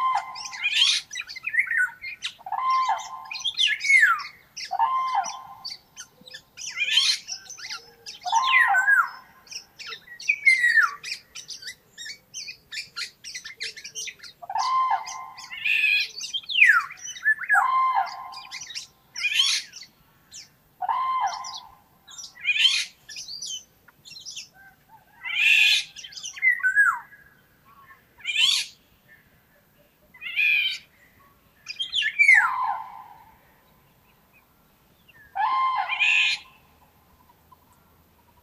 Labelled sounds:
Eurasian Golden Oriole (Oriolus oriolus)